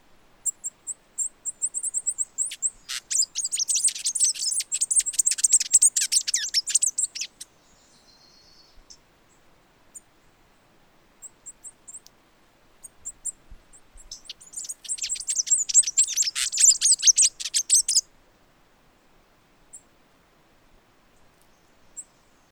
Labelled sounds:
Black-headed Hemispingus (Pseudospingus verticalis)
- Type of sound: song